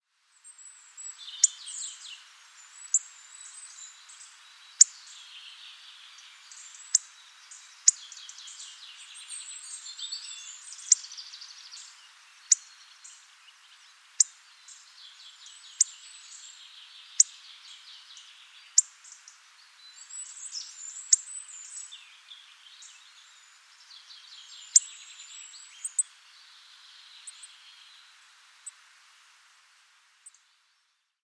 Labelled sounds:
Hawfinch (Coccothraustes coccothraustes)
- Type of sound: call
- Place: Staupshaugen, Levanger, Nord-Trøndelag, Norway
- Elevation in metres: 20
- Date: 2017-04-07 12:30